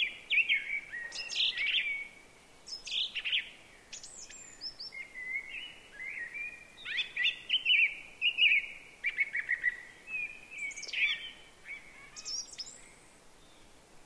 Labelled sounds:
Song Thrush (Turdus philomelos)
- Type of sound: song